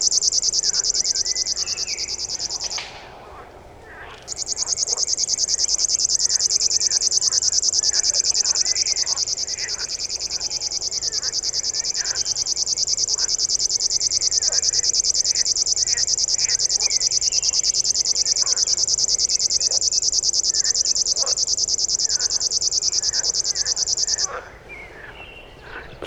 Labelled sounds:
River Warbler (Locustella fluviatilis)